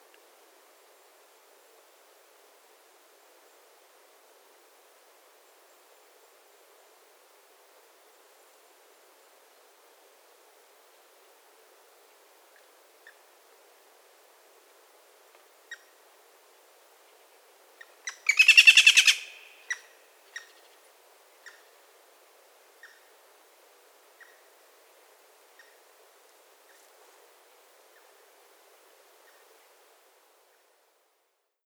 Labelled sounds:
European Green Woodpecker (Picus viridis)
- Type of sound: call, flight call
- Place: Naturpark Stromberg-Heuchelberg, Baden-Württemberg, Germany
- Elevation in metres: 300
- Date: 2015-10-21
- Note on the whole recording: Late morning in deciduous forest